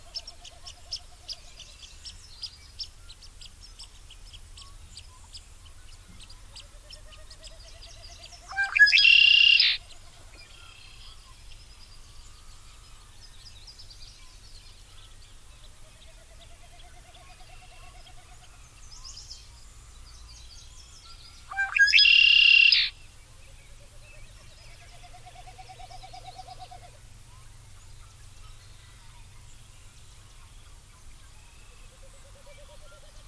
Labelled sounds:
Red-winged Blackbird (Agelaius phoeniceus)